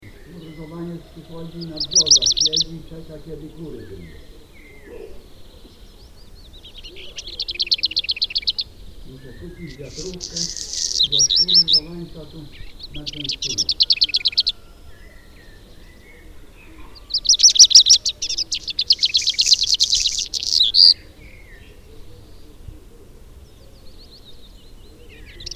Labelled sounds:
Black Redstart (Phoenicurus ochruros)
- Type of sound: song, subsong
- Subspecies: gibraltariensis
- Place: Janowica village, Poland
- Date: 2011-04-25 11:00
- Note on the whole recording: subsong especialy in 0:28 and 1:38 bird probably disturbed by Lesser Whitethroat